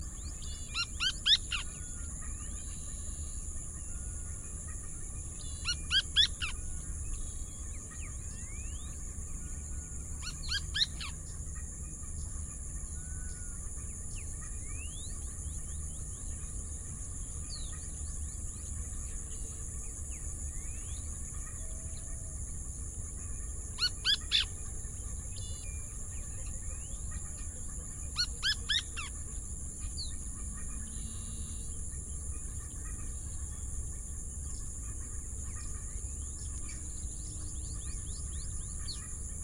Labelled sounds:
Rufous-breasted Spinetail (Synallaxis erythrothorax)
- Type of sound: song
- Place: Cosoleacaque, Veracruz, Mexico
- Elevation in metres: 10
- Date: 2016-08-18 09:00